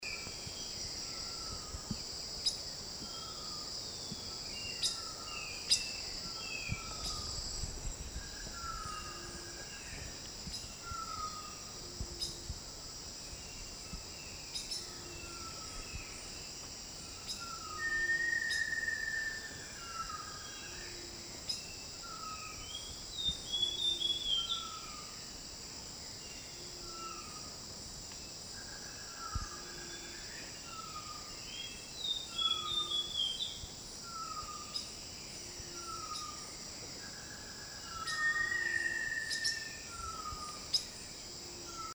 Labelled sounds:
Blue-black Grosbeak (Cyanoloxia cyanoides)
- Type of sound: call, song
- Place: 30km SE San Lorenzo, Esmeraldas, Ecuador
- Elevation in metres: 120
- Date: 1997-07-27 06:20